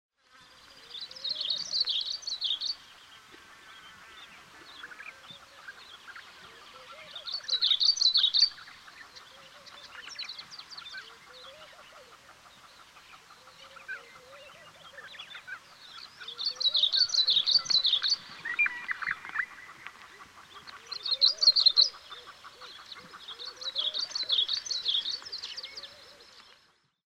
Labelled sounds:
Yellow-bellied Eremomela (Eremomela icteropygialis)
- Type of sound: song
- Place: Spitzkoppe, Namibia
- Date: 2016-11-10 7:00